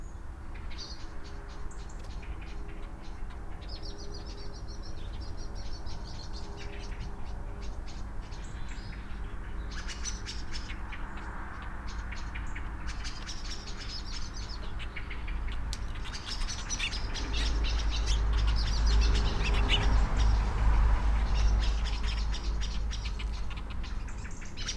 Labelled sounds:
Common Blackbird (Turdus merula)
- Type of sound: alarm call, call, flight call
- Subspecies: merula
- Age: adult
- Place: Ryedale District, (near Helperthorpe), North Yorkshire, England, United Kingdom
- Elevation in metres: 80
- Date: 2019-10-28 16:45